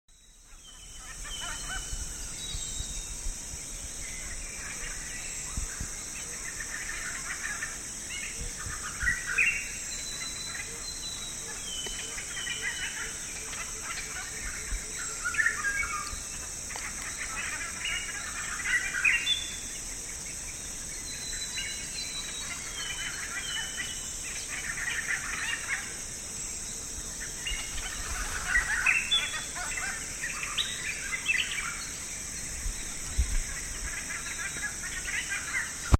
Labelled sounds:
Swamp Palm Bulbul (Thescelocichla leucopleura)
- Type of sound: call, song
- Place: American University of Central Africa (AUCA), Equatorial Guinea
- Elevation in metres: 650
- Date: 2016-01-14 08:00
- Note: Singing in lowland palm swamp. Nigrita in the background is believed to be the alternate song of fusconotus. eBird checklist